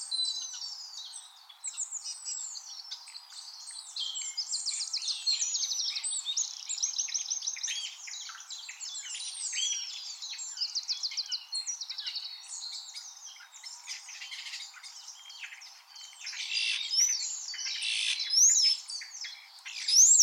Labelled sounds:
Common Starling (Sturnus vulgaris)